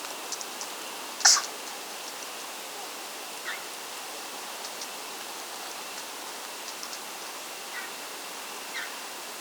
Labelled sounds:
Griffon Vulture (Gyps fulvus)
- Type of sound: call
- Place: Parque Nacional de Monfragüe (near Torrejón el Rubio), Cáceres, Extremadura, Spain
- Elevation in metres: 260
- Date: 2018-07-01 07:00